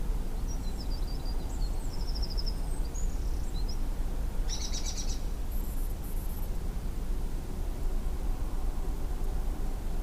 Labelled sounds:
Eurasian Wren (Troglodytes troglodytes)
- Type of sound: call
- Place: Nieuwvliet, Sluis, Zeeland, Netherlands
- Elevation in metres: 0
- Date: 2021-10-28 08:04